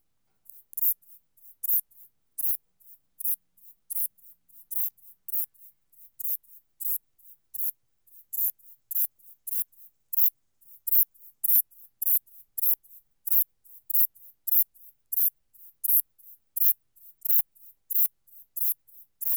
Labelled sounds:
Ephippiger diurnus
- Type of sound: calling song